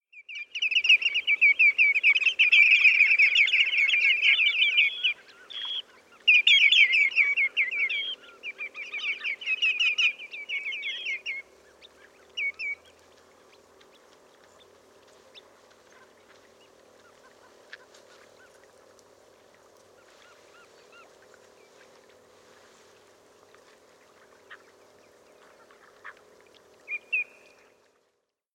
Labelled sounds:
Common Greenshank (Tringa nebularia)
- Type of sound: call, flight call
- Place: El Baix Ebre (near L'Ampolla), Tarragona, Catalunya, Spain
- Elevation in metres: 0
- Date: 2020-01-11 09:00
- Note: Calls from a flock, flushed by a passing boat